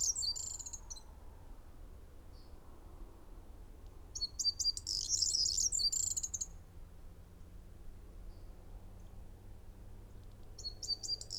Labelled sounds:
Corn Bunting (Emberiza calandra)
- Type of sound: song